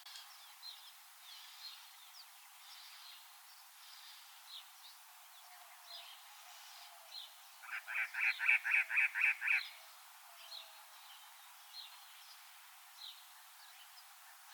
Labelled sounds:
Cactus Wren (Campylorhynchus brunneicapillus)